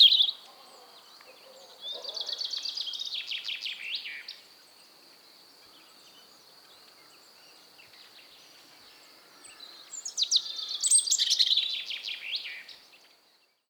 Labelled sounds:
European Robin (Erithacus rubecula)
- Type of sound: song